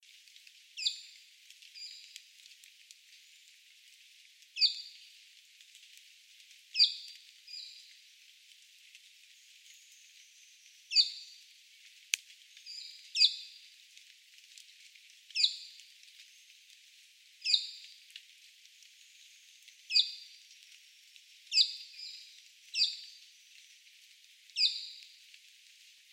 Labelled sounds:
White-chinned Thrush (Turdus aurantius)
- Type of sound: call
- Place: Blue Mountains National Park, Portland Parish, Jamaica
- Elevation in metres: 1200
- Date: 2016-03-09 10:00